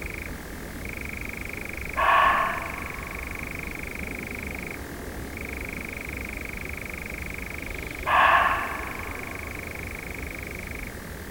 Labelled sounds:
European Nightjar (Caprimulgus europaeus)
- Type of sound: song